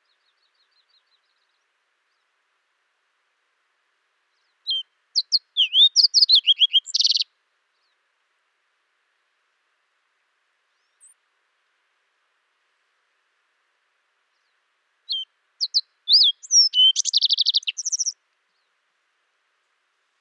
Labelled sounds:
Slate-colored Fox Sparrow (Passerella schistacea)
- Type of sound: song